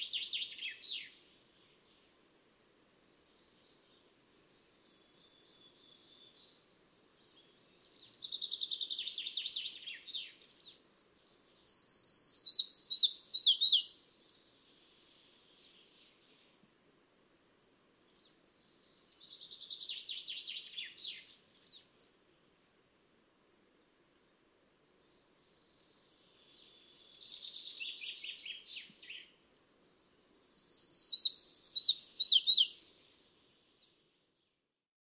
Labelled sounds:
Red-breasted Flycatcher (Ficedula parva)